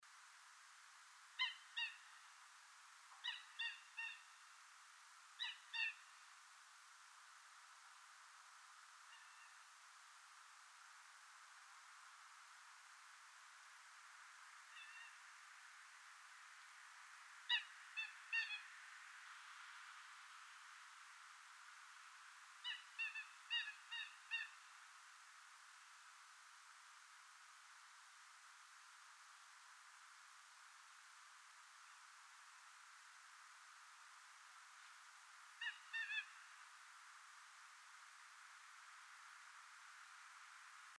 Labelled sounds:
Eurasian Coot (Fulica atra)
- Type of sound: call, flight call
- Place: Mortel, Mook en Middelaar, Limburg, Netherlands
- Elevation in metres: 20
- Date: 2019-02-19 23:14